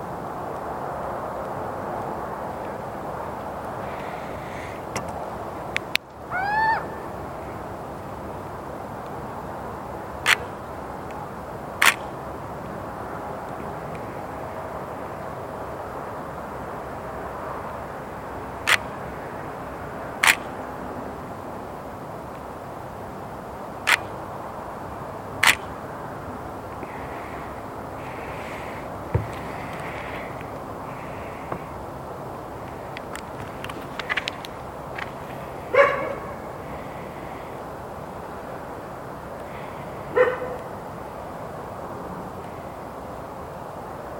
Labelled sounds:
Little Owl (Athene noctua)
- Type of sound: call